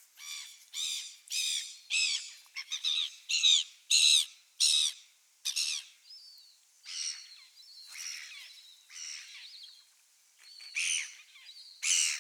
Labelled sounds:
Black-headed Gull (Chroicocephalus ridibundus)
- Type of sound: call